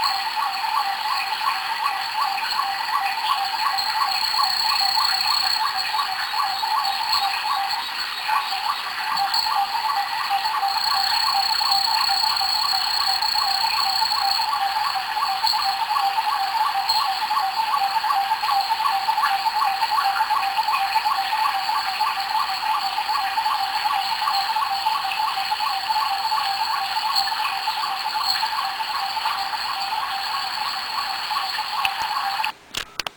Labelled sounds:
Spot-winged Wood Quail (Odontophorus capueira)